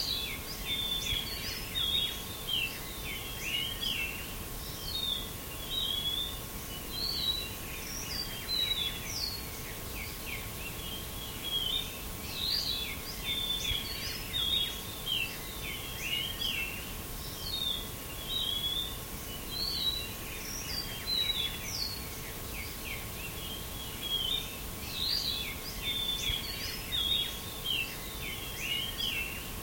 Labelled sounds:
Spot-throat (Modulatrix stictigula)
- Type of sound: song